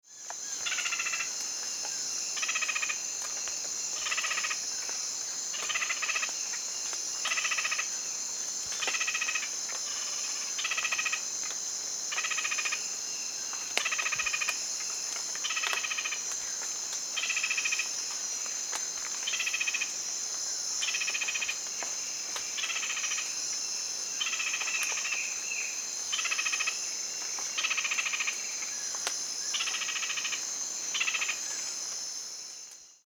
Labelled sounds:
McConnell's Spinetail (Synallaxis macconnelli)
- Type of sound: song
- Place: Régina, grande Montagne tortue Bélizon, French Guiana
- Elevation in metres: 250
- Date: 2010-09-22